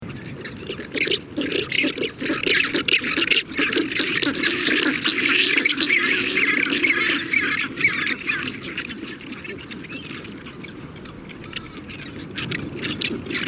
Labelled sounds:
Southern Rockhopper Penguin (Eudyptes chrysocome)
- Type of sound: call
- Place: Peeble Island, United Kingdom
- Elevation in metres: 40
- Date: 2013-11-25 16:00